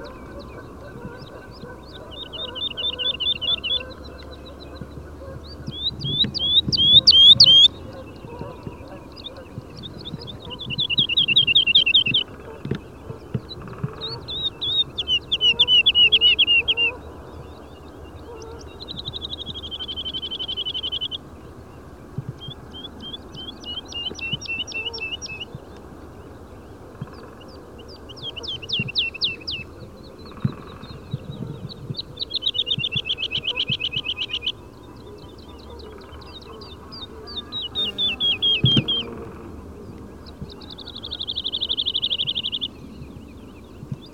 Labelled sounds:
Woodlark (Lullula arborea)
- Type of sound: song